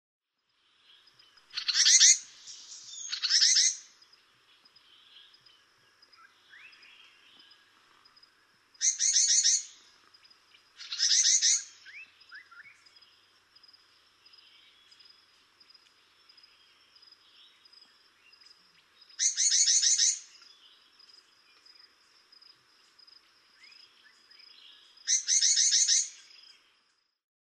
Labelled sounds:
Blue-mantled Crested Flycatcher (Trochocercus cyanomelas)
- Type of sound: call
- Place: Kurisa Moya, Tzaneen, Limpopo, South Africa
- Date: 2013-02-06 07:00